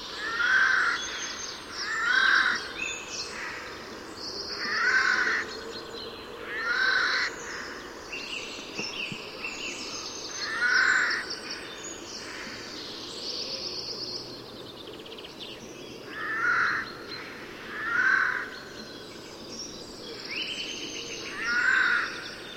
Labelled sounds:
Eurasian Jay (Garrulus glandarius)
- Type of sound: call